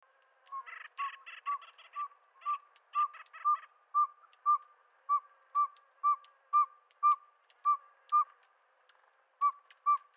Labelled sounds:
Mountain Pygmy Owl (Glaucidium gnoma)
- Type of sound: call
- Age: adult
- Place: Onion Saddle, Chiricahua Mountains, Cochise County, Arizona, United States
- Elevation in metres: 2400
- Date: 2019-10-21 08:37
- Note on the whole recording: two birds in response to playback, separate at first, then one went over to join the other, with some excited fast-tempo calls